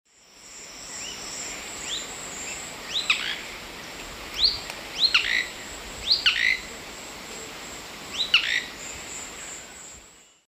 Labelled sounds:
Blue-crowned Manakin (Lepidothrix coronata)
- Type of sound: song
- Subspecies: coronata
- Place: Sucumbíos: Pañacocha, left (n) bank Río Napo, Ecuador
- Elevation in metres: 230